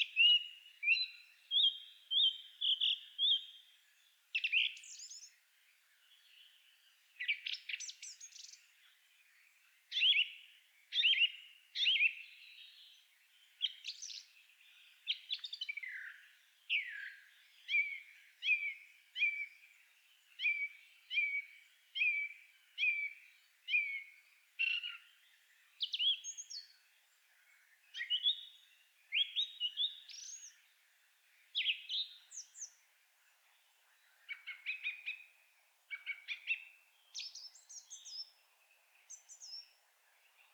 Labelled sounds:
Song Thrush (Turdus philomelos)
- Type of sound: song